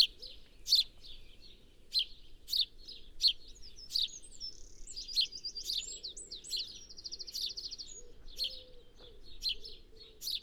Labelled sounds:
House Sparrow (Passer domesticus)
- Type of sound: song